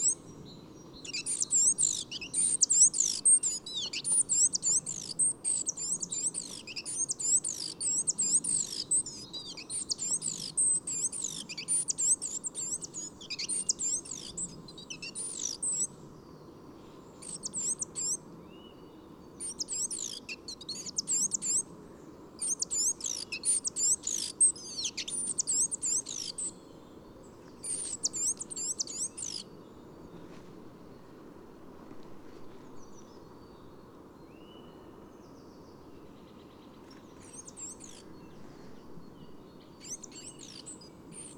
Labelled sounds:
Great Tit (Parus major)